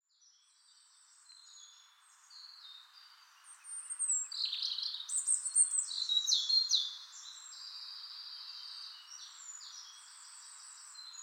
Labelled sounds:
European Robin (Erithacus rubecula)
- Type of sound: song
- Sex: male
- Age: adult
- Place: Tjörnedalaskogen, Baskemölla, Simrishamn Municipality, Skåne County, Sweden
- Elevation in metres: 40
- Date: 2024-04-12 11:00
- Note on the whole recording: SNR 51db (ISO/ITU). Highpass filter + normalizing. A beautiful delicate song from a male in a mixed forest, competing with two other robins singing in the neighborhood